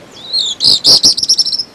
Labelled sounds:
Rusty-fronted Canastero (Asthenes ottonis)
- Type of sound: song
- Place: Huacarpay surrounding area - Cusco, Peru
- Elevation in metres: 3150
- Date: 2006-02-14 8:00